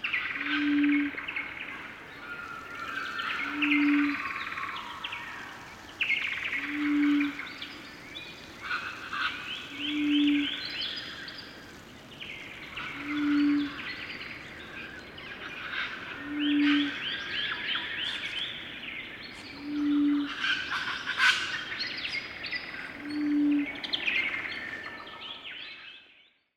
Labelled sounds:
Common Bronzewing (Phaps chalcoptera)
- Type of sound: call